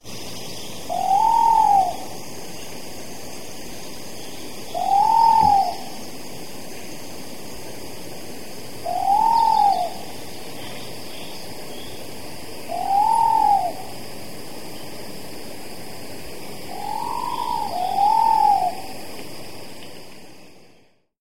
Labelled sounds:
Ruddy Pigeon (Patagioenas subvinacea)
- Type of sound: call
- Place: Un Poco del Choco, Pichincha, Ecuador
- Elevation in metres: 1700
- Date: 2013-03-21 10:00
- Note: call of a pair